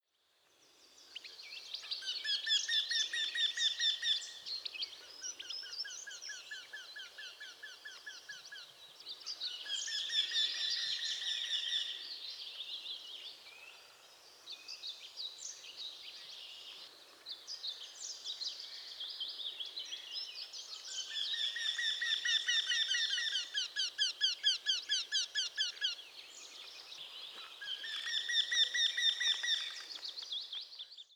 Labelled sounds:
Eurasian Wryneck (Jynx torquilla)
- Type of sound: song
- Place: Hoenderloo, Apeldoorn, Gelderland, Netherlands
- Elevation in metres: 40
- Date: 2021-05-14 11:14